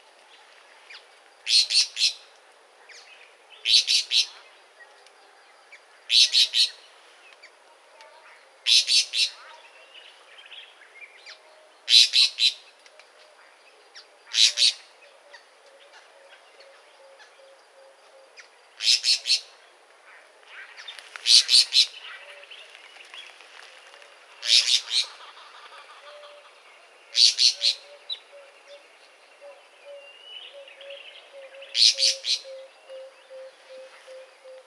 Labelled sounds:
Yellow-billed Shrike (Corvinella corvina)
- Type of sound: song